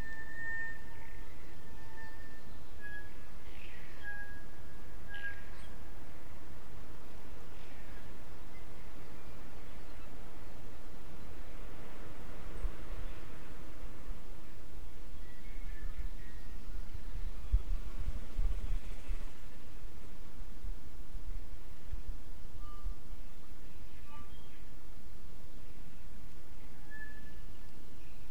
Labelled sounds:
North Island Kokako (Callaeas wilsoni)
- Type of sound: song